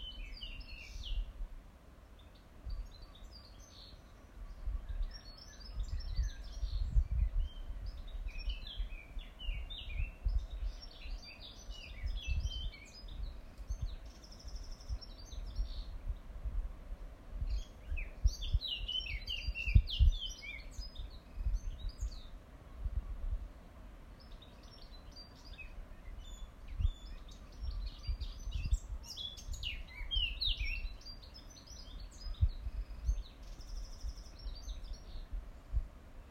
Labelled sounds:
European Goldfinch (Carduelis carduelis)
- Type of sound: song